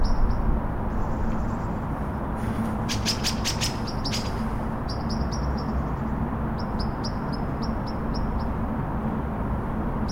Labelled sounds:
Black-throated Thrush (Turdus atrogularis)
- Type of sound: alarm call, call
- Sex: female
- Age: adult
- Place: Hoograven-Noord, Utrecht, Utrecht, Netherlands
- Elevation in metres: 0
- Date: 2021-01-31 17:30
- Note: Bird in apple tree. Call or alarm call, perhaps because of a nearby male T. merula